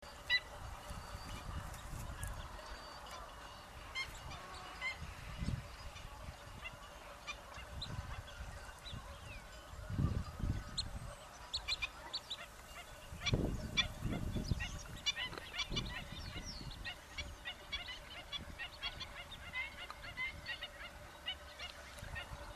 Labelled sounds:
Black-winged Stilt (Himantopus himantopus)
- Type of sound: begging call, call
- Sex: female
- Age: juvenile
- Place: Paul de Lagos, Lagos, Faro, Portugal
- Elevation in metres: 30
- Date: 2019-08-27 18:51